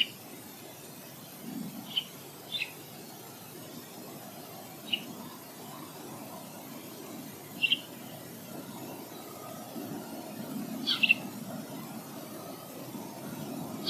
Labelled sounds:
Eurasian Tree Sparrow (Passer montanus)